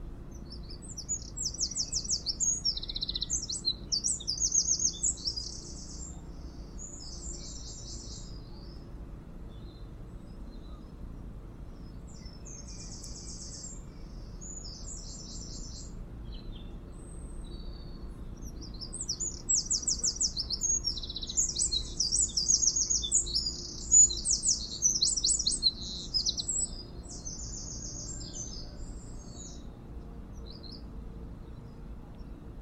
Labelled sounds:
Eurasian Wren (Troglodytes troglodytes)
- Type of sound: song
- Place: Sítio de Cabanas, São Vicente, Braga, Braga, Portugal
- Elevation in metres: 150
- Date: 2023-06-15 10:20